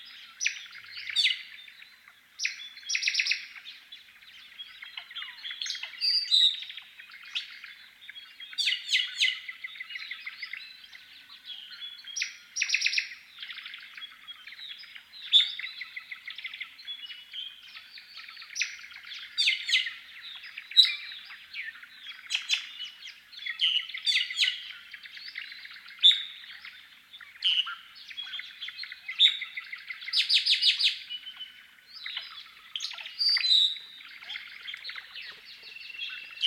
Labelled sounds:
White-fronted Honeyeater (Purnella albifrons)
- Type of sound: song